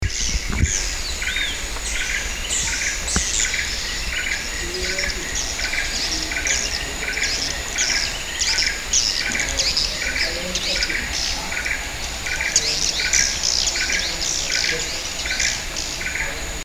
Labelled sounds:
Edible-nest Swiftlet (Aerodramus fuciphagus)
- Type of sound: flight call
- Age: adult
- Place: Kinabatangan District (near Kinabatangan), Bahagian Sandakan, Sabah, Malaysia
- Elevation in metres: 10
- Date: 2022-05-27 07:00